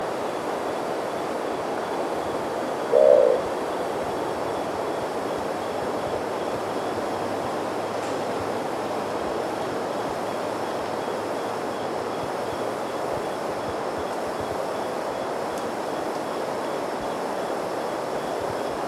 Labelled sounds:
Rusty-barred Owl (Strix hylophila)
- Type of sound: song
- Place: Algulhas Negras road, Rio de Janeiro, Brazil
- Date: 2004-07-30 18:30
- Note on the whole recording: ID certainty 100%. (Archiv. tape 328 side A track 43 seq. A)